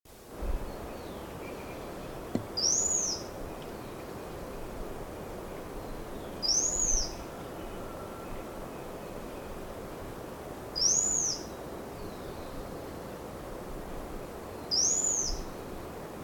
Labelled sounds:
Slaty-backed Chat-Tyrant (Ochthoeca cinnamomeiventris)
- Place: Vereda Carrizal, Sisavita, Colombia
- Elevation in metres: 2380
- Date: 2002-03-29